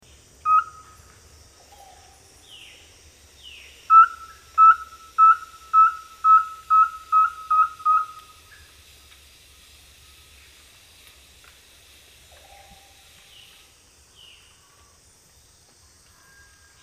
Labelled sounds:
Rusty-belted Tapaculo (Liosceles thoracicus)
- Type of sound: song
- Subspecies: erithacus
- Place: Ecuador Yasuní Research Station, Parque Nacional Yasuní, Orellana, Ecuador
- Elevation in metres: 250
- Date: 2010-08-20 16:00